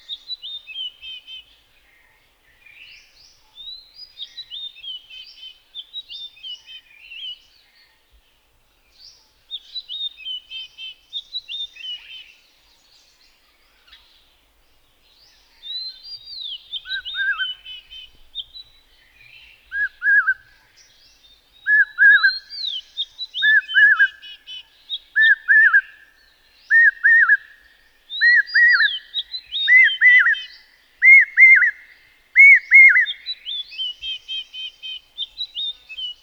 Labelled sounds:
Large Hawk-Cuckoo (Hierococcyx sparverioides)
- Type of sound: song